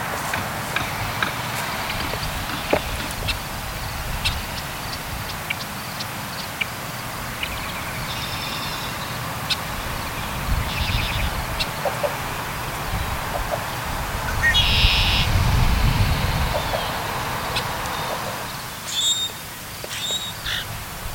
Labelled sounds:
Common Grackle (Quiscalus quiscula)
- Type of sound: song